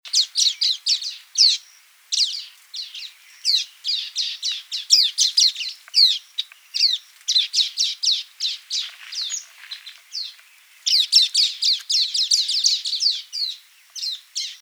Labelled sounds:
Mauritius Grey White-eye (Zosterops mauritianus)
- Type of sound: call
- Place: Black River Gorge National Park, Machabee trail, Mauritius
- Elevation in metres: 600
- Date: 2012-11-19